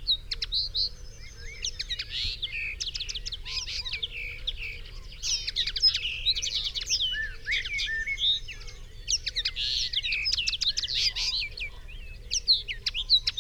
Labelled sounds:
Yellowhammer (Emberiza citrinella)
- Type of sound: song